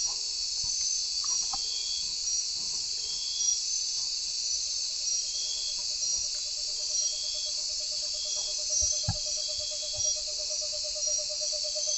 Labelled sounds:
Tawny-bellied Screech Owl (Megascops watsonii)
- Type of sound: song
- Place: Caracaraí, Roraima, Brazil
- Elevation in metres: 100
- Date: 2016-01-21 20:00